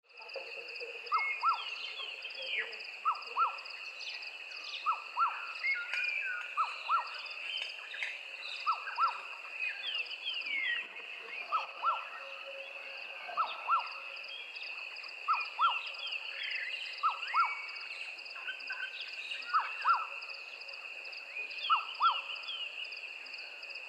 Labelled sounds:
Freckled Nightjar (Caprimulgus tristigma)
- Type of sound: song
- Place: Lake Mburo National Park, Kiruhura, Western Region, Uganda
- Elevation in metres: 1300
- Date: 2015-02-23 05:25